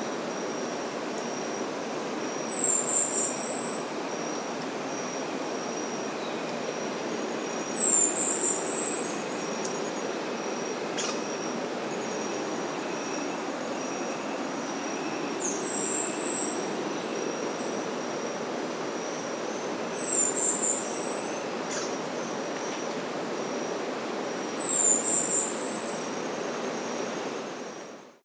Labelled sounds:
Orange-billed Sparrow (Arremon aurantiirostris)
- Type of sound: song